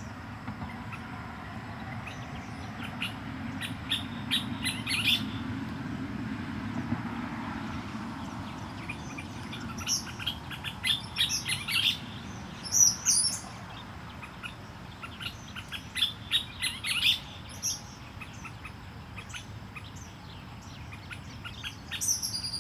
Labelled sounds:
Scissor-tailed Flycatcher (Tyrannus forficatus)